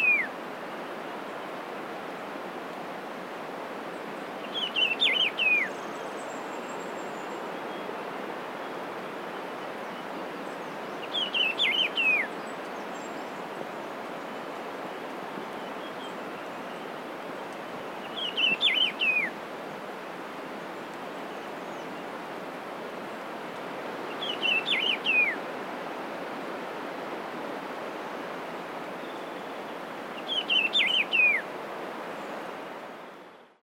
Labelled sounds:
Rufous-browed Peppershrike (Cyclarhis gujanensis)
- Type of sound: song